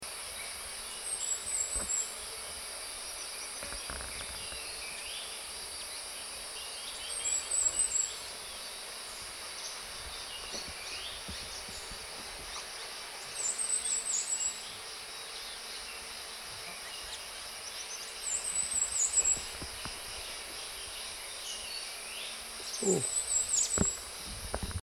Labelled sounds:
Blue Nuthatch (Sitta azurea)
- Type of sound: call
- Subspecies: expectata
- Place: Telecom loop. Fraser's Hill (Bukit Fraser), Pahang, Malaysia
- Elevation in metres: 1300
- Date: 2022-06-02 07:00